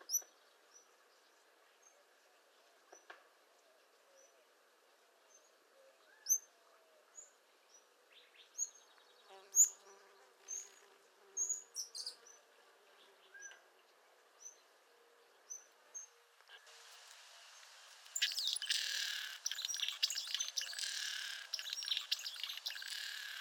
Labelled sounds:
Blue-throated Mountaingem (Lampornis clemenciae)
- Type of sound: song